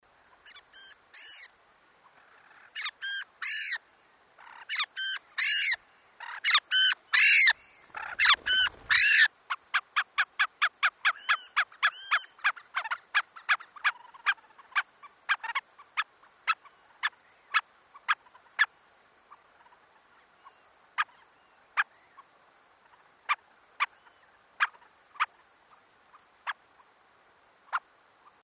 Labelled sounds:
White-tailed Ptarmigan (Lagopus leucura)
- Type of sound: call
- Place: Mount Lee, Alaska, United States
- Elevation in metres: 865
- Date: 2013-05-19 04:00
- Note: A male issues a ground challenge to another individual - screams interspersed with clucking. Habitat was a ridgetop of heather, lingonberry, forget me not, false hellebore, ferns - bounded on one side by a highly aerated stream and grassy alder slopes and on the other side by talus